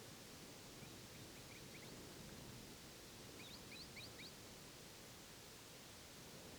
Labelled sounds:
Green Sandpiper (Tringa ochropus)
- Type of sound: nocturnal flight call
- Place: Chandmani, Khovd, Mongolia
- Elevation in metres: 3200
- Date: 2022-08-31 04:00